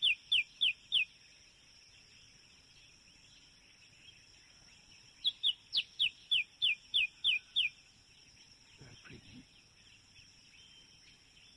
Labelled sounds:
Splendid Sunbird (Cinnyris coccinigastrus)
- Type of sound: song